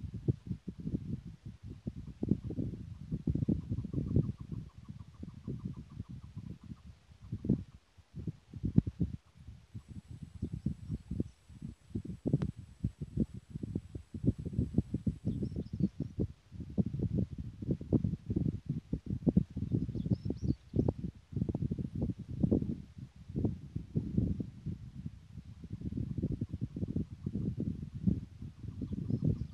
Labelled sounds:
Chukar Partridge (Alectoris chukar)
- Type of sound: song
- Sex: male
- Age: adult
- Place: Güneyyayla, Burdur Merkez, Burdur, Turkey
- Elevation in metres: 1400
- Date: 2017-04-11 08:20